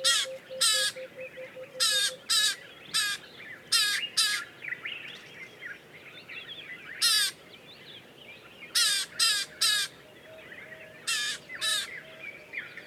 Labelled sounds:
Rattling Cisticola (Cisticola chiniana)
- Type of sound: call